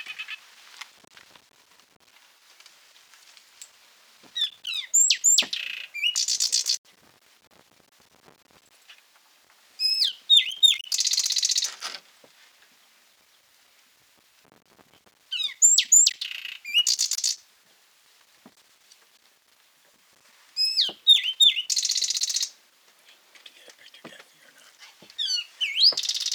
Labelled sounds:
Zapata Wren (Ferminia cerverai)
- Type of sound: song